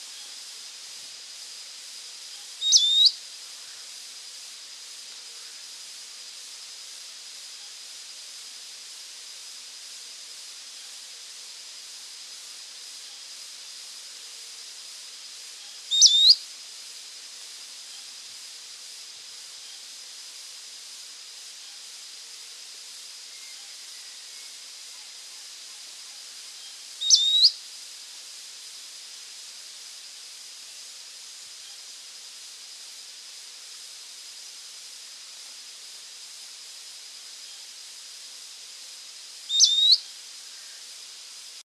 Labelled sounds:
Forest Elaenia (Myiopagis gaimardii)
- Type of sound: song